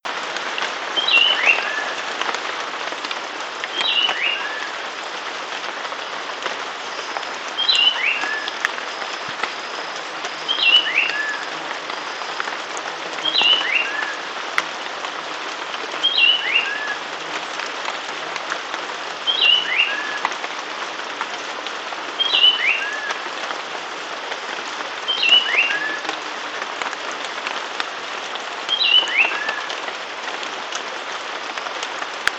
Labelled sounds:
White-breasted Wood Wren (Henicorhina leucosticta)
- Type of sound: Call
- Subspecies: inornata
- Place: Trail to the Rio Mira 4 km. west of Alto Tambo, Esmeraldas, Ecuador
- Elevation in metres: 600
- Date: 2010-12-17 7:30